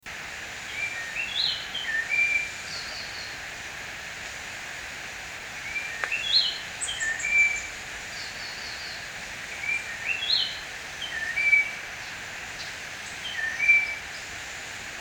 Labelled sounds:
White-breasted Wood Wren (Henicorhina leucosticta)
- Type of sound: song
- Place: Valle del Cauca; Alto Anchicaya, Colombia
- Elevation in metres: 600
- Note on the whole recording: Previously published on AVoCet as AV9212. Certainty: slightly less than 100%. ID determined by: seen; had quite a lot of gray below. GPS: estimate from Google Earth